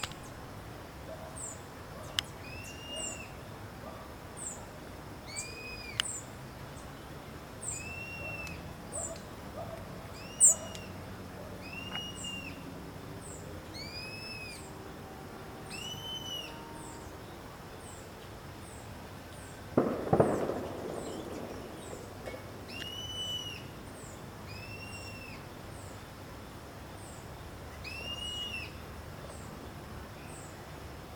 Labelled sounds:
Rusty-margined Flycatcher (Myiozetetes cayanensis)
- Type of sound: song
- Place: Cortijo de San José, Sabaneta, Antioquia, Colombia
- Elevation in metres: 1700
- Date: 2013-12-01 15:52